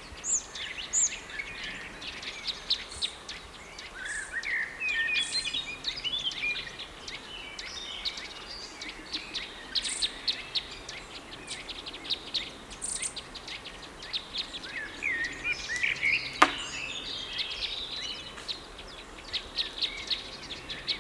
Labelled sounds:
Red Crossbill (Loxia curvirostra)
- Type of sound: call